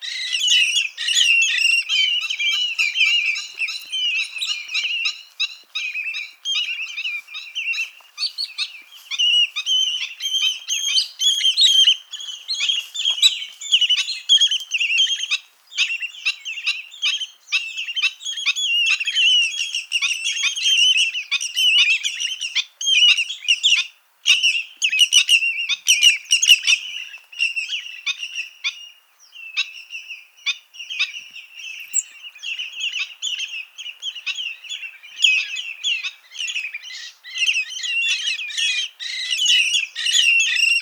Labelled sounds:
Common Redshank (Tringa totanus)
- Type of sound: call